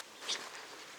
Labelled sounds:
Pin-tailed Snipe (Gallinago stenura)
- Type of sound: flight call
- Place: Zereg, Khovd, Mongolia
- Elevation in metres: 1100
- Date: 2022-09-04 08:30